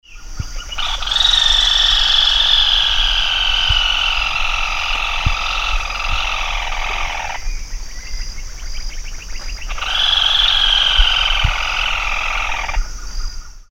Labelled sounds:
Rufous-sided Crake (Laterallus melanophaius)
- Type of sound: song
- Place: ARCC, Madre de Dios, Peru
- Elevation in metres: 150
- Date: 2009-07-29 06:35